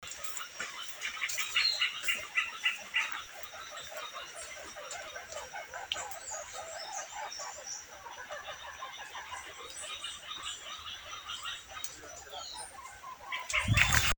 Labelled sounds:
Yellow-rumped Cacique (Cacicus cela)
- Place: Refugio de Vida Silvestre y Marino Costera Pacoche (near San Lorenzo), Manta, Manabí, Ecuador
- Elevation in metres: 200
- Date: 2022-05-25 10:10